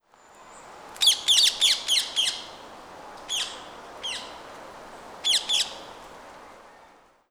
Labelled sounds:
Rose-ringed Parakeet (Psittacula krameri)
- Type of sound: flight call
- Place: União das freguesias de Aldoar, Foz do Douro e Nevogilde (near Porto), Porto, Porto, Portugal
- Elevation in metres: 30
- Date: 2023-12-27 13:05
- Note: Bird calling flying to another branch